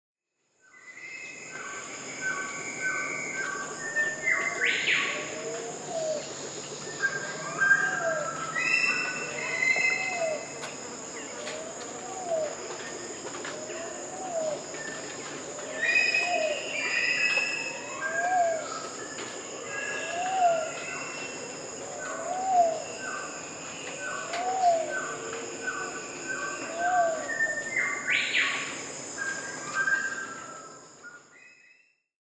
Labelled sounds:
Blue-capped Fruit Dove (Ptilinopus monacha)
- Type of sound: song
- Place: Weda, Central Halmahera, North Maluku, Indonesia
- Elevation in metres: 80
- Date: 2019-09-01 08:30